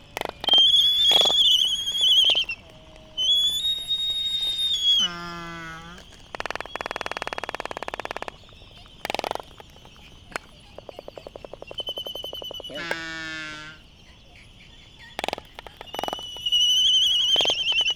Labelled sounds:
Laysan Albatross (Phoebastria immutabilis)